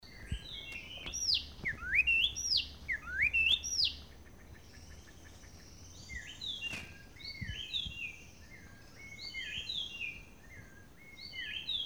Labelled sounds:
Grey-breasted Wood Wren (Henicorhina leucophrys)
- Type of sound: song
- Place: 2.7km E Alto Tambo, Esmeraldas, Ecuador
- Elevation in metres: 890
- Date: 1997-07-30 07:40
- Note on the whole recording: Natural songs from multiple birds coming from about 1m up in cut-over cloudforest